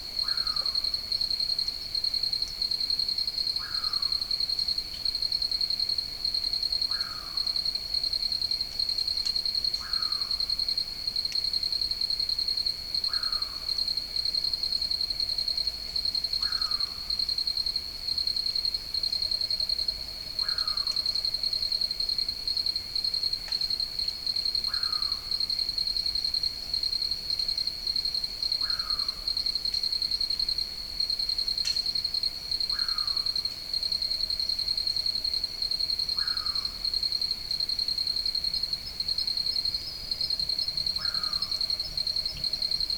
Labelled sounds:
Ocellated Poorwill (Nyctiphrynus ocellatus)
- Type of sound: song